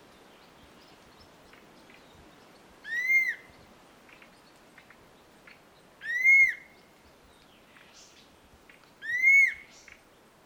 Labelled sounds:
Ochraceous Attila (Attila torridus)